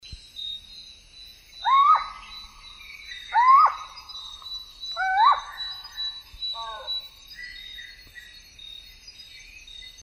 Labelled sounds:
Everett's Scops Owl (Otus everetti)
- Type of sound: song
- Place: Baluno Station, Zamboanga Watershed, Mindanao, Philippines
- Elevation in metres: 750
- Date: 2010-04-19 20:31